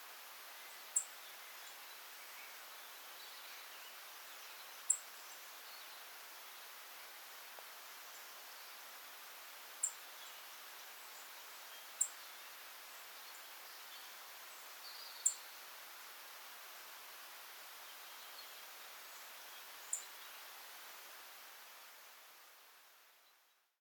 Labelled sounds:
Song Thrush (Turdus philomelos)
- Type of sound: flight call